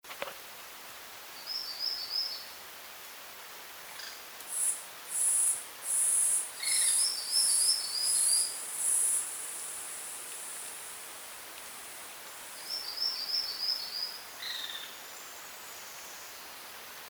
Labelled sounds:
White-bibbed Antbird (Myrmoderus loricatus)
- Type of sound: song
- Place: Reserva Ecológica de Guapi Açu (REGUA), RJ, Brazil
- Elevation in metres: 30
- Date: 2017-11-04 11:00
- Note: About 60ft away in mid-successional Atlantic rain forest. A little faint and a louder Eye-ringed Today-Tyrant in the foreground